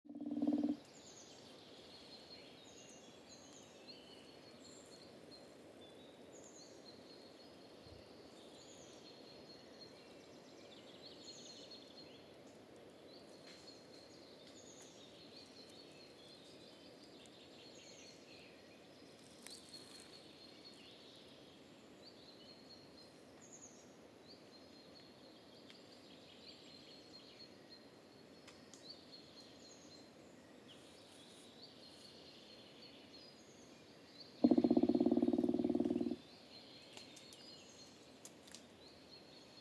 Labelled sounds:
Black Woodpecker (Dryocopus martius)
- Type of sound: drumming
- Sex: female
- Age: adult
- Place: Sila National Park, Province of Cosenza, Calabria, Italy
- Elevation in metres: 1600
- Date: 2023-05-28 12:03
- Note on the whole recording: Ep.-ok 3 serie